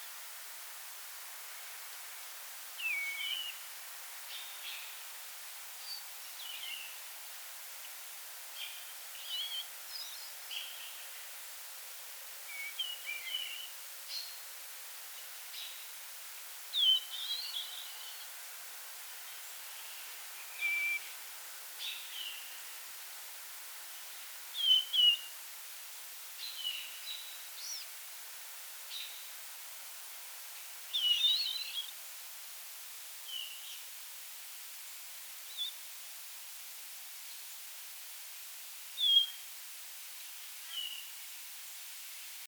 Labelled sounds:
Hermit Thrush (Catharus guttatus)